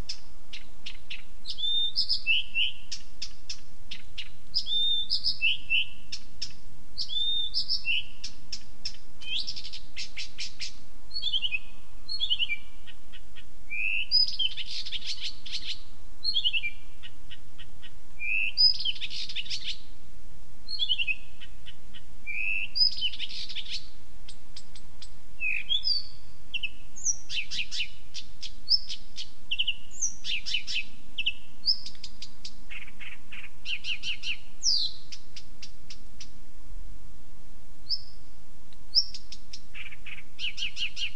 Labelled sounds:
Blyth's Reed Warbler (Acrocephalus dumetorum)
- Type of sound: song